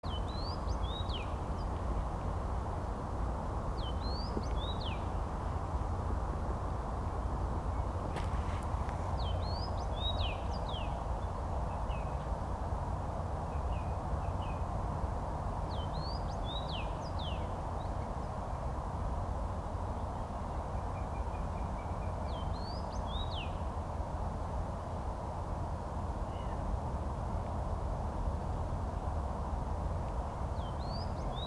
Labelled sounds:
Common Rosefinch (Carpodacus erythrinus)
- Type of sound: song
- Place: Cheboksary, gorod Cheboksary, Chuvashia, Russian Federation
- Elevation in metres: 180
- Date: 2020-04-23 17:00